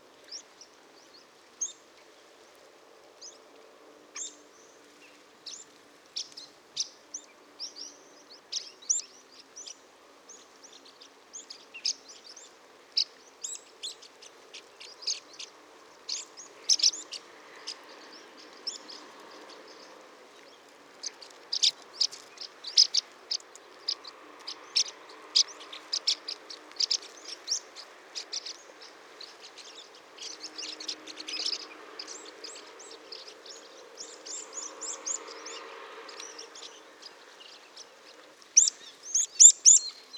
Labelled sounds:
European Rock Pipit (Anthus petrosus)